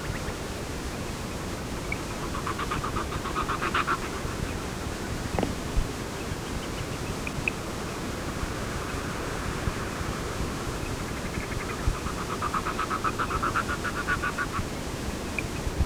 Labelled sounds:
Noble Snipe (Gallinago nobilis)